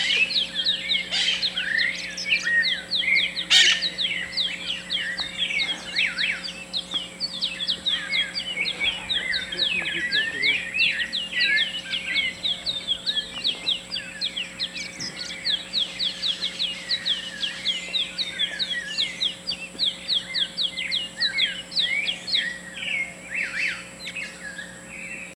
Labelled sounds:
Thick-billed Seed Finch (Sporophila funerea)
- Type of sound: song